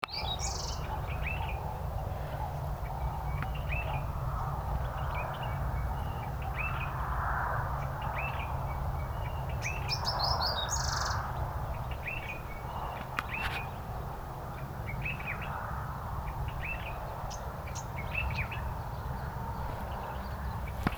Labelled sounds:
White-bellied Sunbird (Cinnyris talatala)
- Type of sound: call
- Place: Parking area, FS Botanical Gardens, Free State, South Africa
- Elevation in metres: 1400
- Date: 2018-09-04 11:00